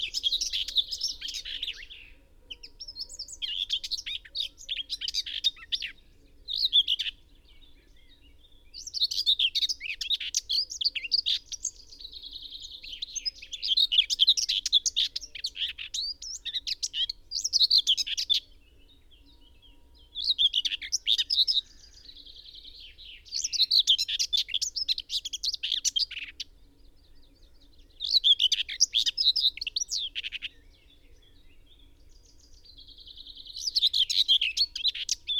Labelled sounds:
Common Whitethroat (Curruca communis)
- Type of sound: song
- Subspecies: communis
- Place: Ryedale District, (near Helperthorpe), North Yorkshire, England, United Kingdom
- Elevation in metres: 80
- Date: 2019-06-28 06:50